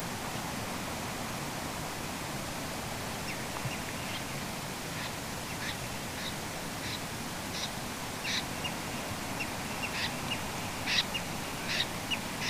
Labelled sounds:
Common Snipe (Gallinago gallinago)
- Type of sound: nocturnal flight call
- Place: Ireland (near Ballyvoge), Cork, County Cork, Ireland
- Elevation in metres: 50
- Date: 2021-08-27 03:00